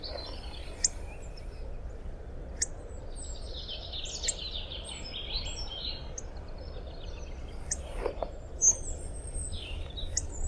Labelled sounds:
Hawfinch (Coccothraustes coccothraustes)
- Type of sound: call
- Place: Taberg station, Jönköping, Jönköpings län, Sweden
- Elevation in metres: 220
- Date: 2016-03-31 09:00